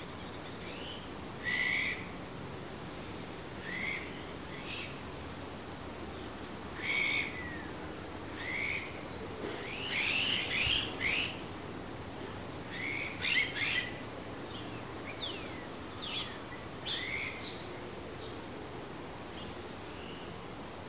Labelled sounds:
Iberian Magpie (Cyanopica cooki)
- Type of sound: call